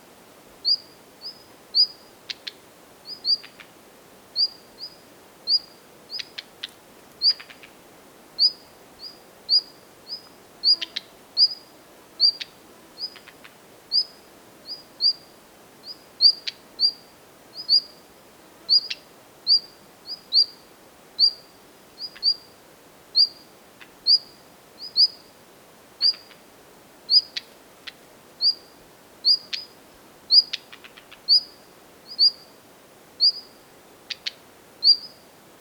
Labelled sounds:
Red-flanked Bluetail (Tarsiger cyanurus)